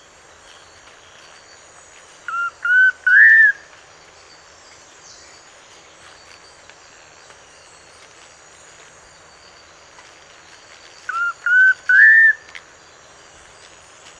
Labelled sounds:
Choco Poorwill (Nyctiphrynus rosenbergi)
- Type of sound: song